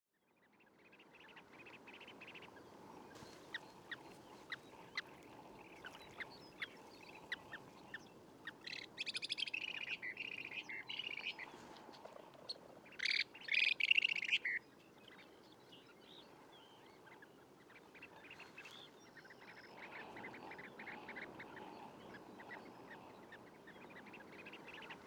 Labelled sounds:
Red Phalarope (Phalaropus fulicarius)
- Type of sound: song
- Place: Barrow, North Slope Borough, Alaska, United States
- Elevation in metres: 0
- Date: 2017-06-14 08:08